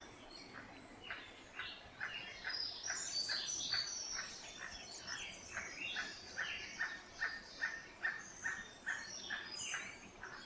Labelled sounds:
Emerald Toucanet (Aulacorhynchus prasinus)
- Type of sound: call
- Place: Guatemala El Astillero, Reserva Comunal, San Bartolomé Milpas Altas, Sacatepequez, Guatemala
- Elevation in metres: 2300
- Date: 2013-04-19 06:30